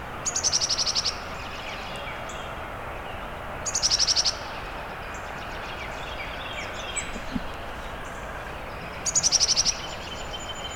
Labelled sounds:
Carolina Chickadee (Poecile carolinensis)